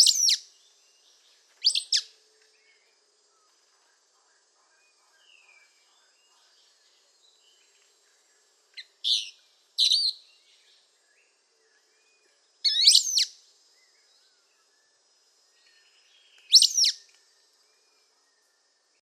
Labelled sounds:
Sulphur-bellied Flycatcher (Myiodynastes luteiventris)
- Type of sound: call